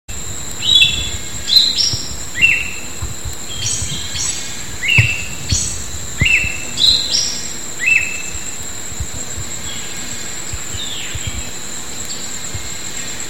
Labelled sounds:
Yellow-legged Thrush (Turdus flavipes)
- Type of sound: song
- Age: adult
- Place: Boa Nova wet forest, Bahia, Brazil
- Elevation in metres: 800
- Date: 2011-03-06 16:30